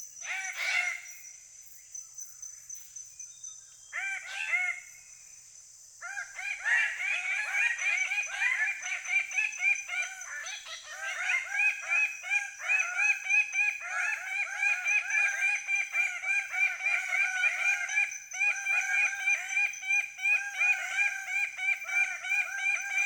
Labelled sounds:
Red Bird-of-paradise (Paradisaea rubra)
- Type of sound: song